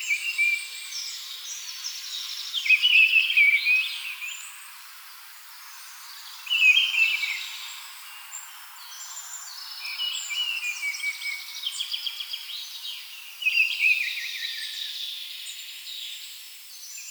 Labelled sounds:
Mistle Thrush (Turdus viscivorus)
- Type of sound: song